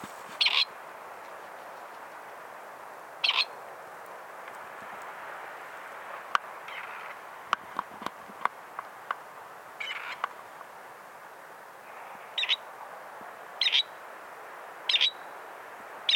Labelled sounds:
Grey Partridge (Perdix perdix)
- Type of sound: call
- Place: Near Whitehaven, Cumbria, England, United Kingdom
- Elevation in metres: 70
- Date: 2019-09-28 18:34
- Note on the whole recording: Calls from a small flock of a little over 10 Grey Partridges in a stubble field. High pass filter applied below 1kHz, but still some interference from the background noise of the sea